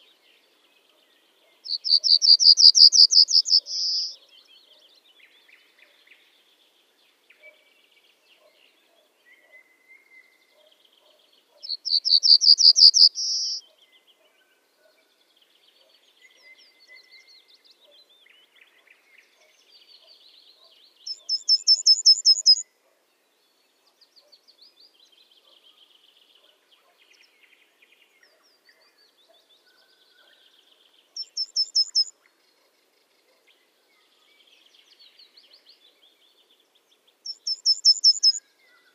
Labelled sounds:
Yellowhammer (Emberiza citrinella)
- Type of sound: song